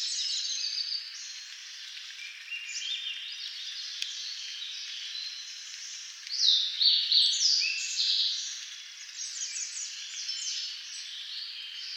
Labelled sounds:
Sooty Fox Sparrow (Passerella unalaschcensis)
- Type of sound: song